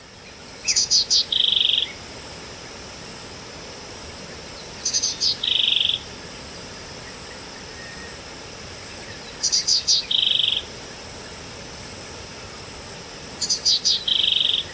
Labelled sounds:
Chattering Cisticola (Cisticola anonymus)
- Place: Mipoundi, Lekoko, Haut-Ogooue, Gabon
- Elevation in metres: 550
- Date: 2021-07-11 07:06
- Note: On the bank of a lake